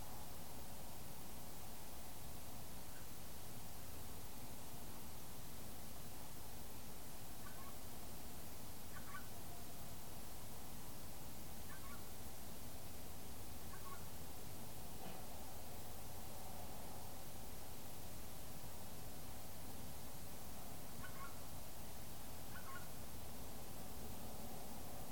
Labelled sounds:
Greater White-fronted Goose (Anser albifrons)
- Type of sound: nocturnal flight call
- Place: Amersfoort, Graaf Janlaan, Utrecht, Netherlands
- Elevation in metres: 10
- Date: 2019-02-15 00:30